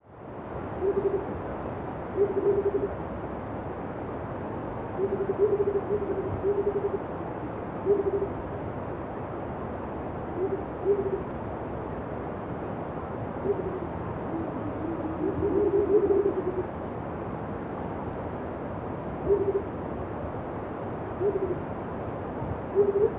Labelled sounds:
Rufous Motmot (Baryphthengus martii)
- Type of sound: call, duet, song
- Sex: female, male
- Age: adult
- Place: Otongachi Reserve, Ecuador
- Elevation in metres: 850
- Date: 2023-07-12 18:30
- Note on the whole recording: High-pass filter. Nice incteraction of a couple, near their nest